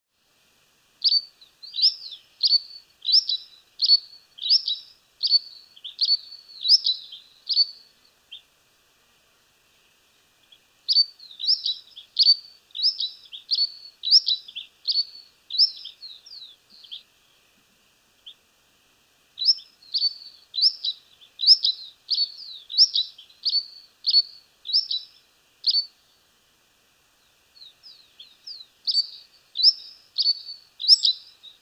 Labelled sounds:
Patagonian Sierra Finch (Phrygilus patagonicus)
- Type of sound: song
- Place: Parque Nacional Lanin (Lago Paimun/Piedra Mala), Neuquen, Argentina
- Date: 2003-02-01